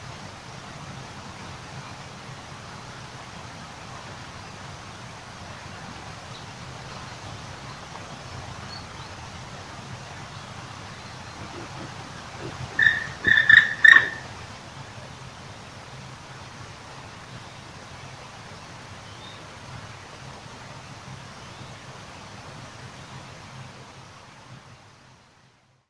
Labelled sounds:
Black Woodpecker (Dryocopus martius)